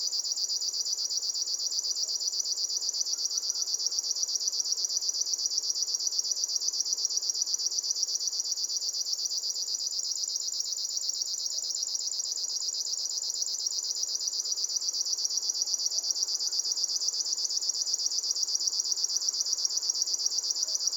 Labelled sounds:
River Warbler (Locustella fluviatilis)
- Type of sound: song